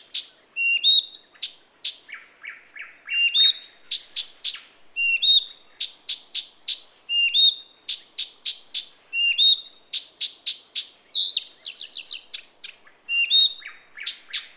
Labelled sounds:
Blyth's Reed Warbler (Acrocephalus dumetorum)